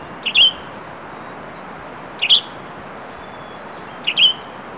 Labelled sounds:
Western Tanager (Piranga ludoviciana)
- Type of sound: flight call
- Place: Old San Isabel Rd., Wet Mountains, CO, United States
- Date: 1991-06-25